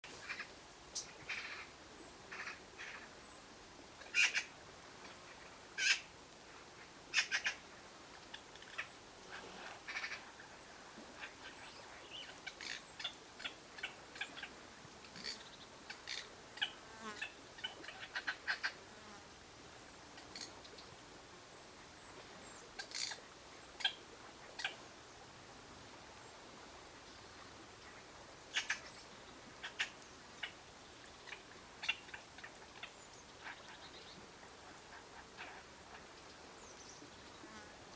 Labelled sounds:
Eurasian Magpie (Pica pica)
- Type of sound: call
- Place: Chychkan, Jety - Oguz, Issyk-Kul Region, Kyrgyzstan
- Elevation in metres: 1600
- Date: 2016-08-19 09:30